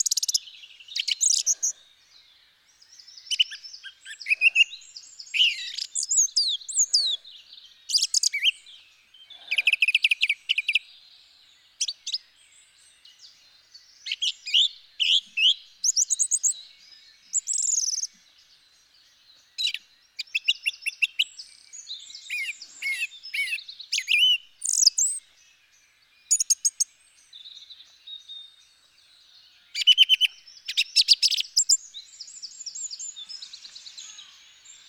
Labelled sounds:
Song Thrush (Turdus philomelos)
- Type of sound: song